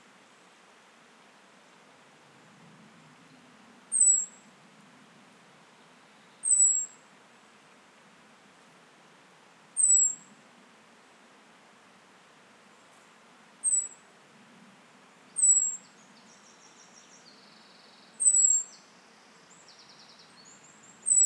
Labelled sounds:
European Robin (Erithacus rubecula)
- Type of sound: alarm call